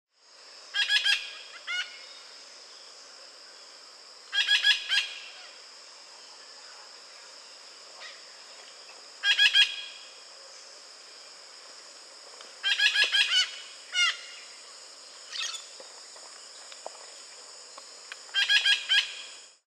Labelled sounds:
Red-breasted Parakeet (Psittacula alexandri)
- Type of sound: call
- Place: Road to Chidya Tapu, South Andaman County, Andaman and Nicobar Islands, India
- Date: 2017-04-21 17:00